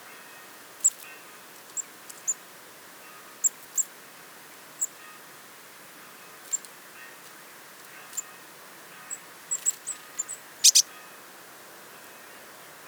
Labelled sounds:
Eurasian Blue Tit (Cyanistes caeruleus)